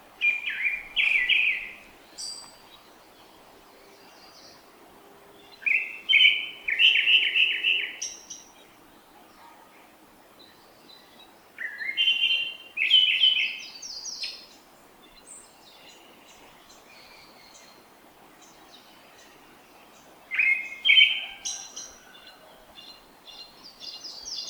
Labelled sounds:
Rufous-collared Thrush (Turdus rufitorques)
- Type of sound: song
- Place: El Astillero, Reserva Comunal, San Bartolomé Milpas Altas, Sacatepequez, Guatemala
- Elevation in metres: 2300
- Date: 2013-04-26 08:00
- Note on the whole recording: birds looking for food or nest material in fields